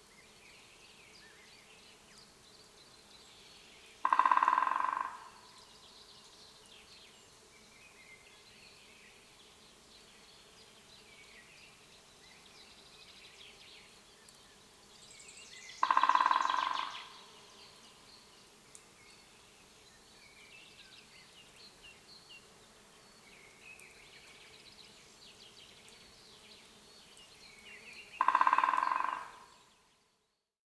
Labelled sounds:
Great Spotted Woodpecker (Dendrocopos major)
- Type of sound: drumming